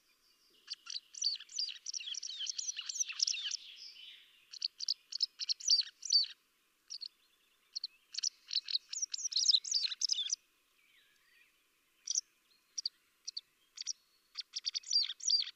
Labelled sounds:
White Wagtail (Motacilla alba)